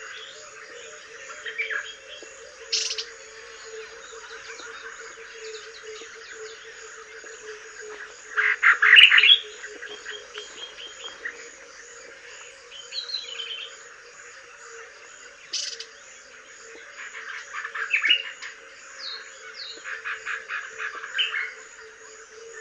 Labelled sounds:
Green Hylia (Hylia prasina)